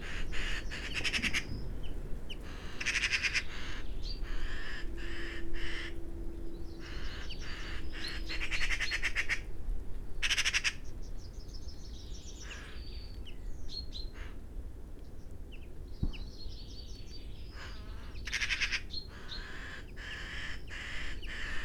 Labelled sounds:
Eurasian Magpie (Pica pica)